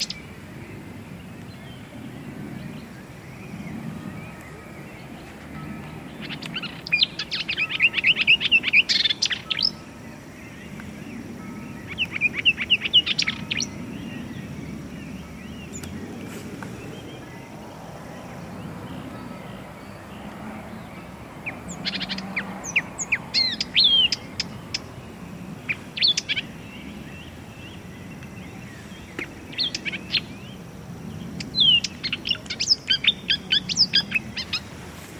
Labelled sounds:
Marsh Warbler (Acrocephalus palustris)
- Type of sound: song